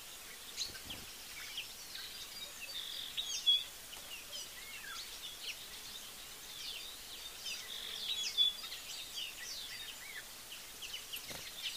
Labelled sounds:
Common Linnet (Linaria cannabina)